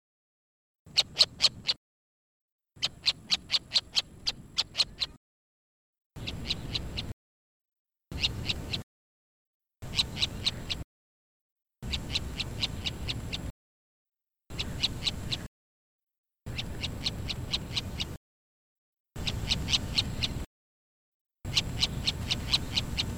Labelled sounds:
Northern Jacana (Jacana spinosa)
- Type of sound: call